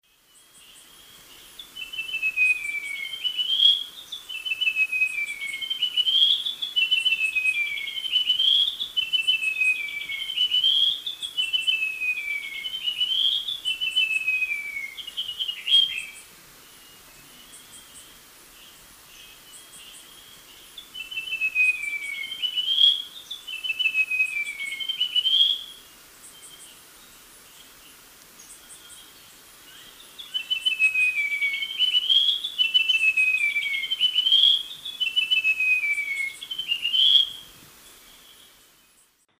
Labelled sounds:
Russet-crowned Warbler (Myiothlypis coronata)
- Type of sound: duet
- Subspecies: elata
- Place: Pichincha: 1-4 km SSW of Tandayapa, Ecuador
- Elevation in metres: 1900